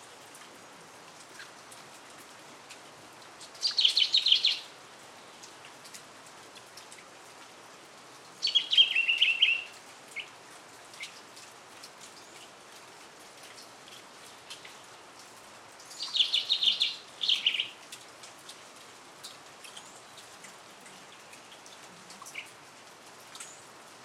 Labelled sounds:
Slaty Robin (Peneothello cyanus)
- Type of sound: song